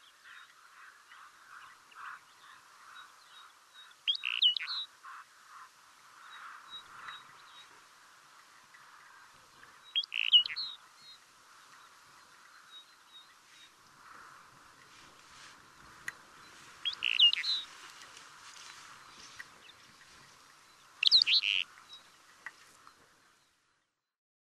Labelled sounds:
Rudd's Lark (Heteromirafra ruddi)
- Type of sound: song